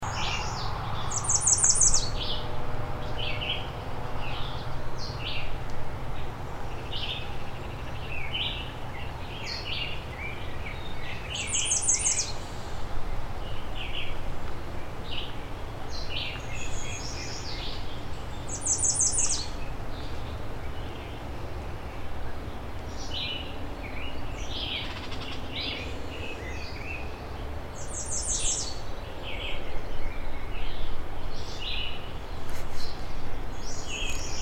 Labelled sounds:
American Redstart (Setophaga ruticilla)
- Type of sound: song
- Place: Mesa Trailhead, Boulder County, Colorado, United States
- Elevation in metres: 1700
- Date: 2014-06-13 07:48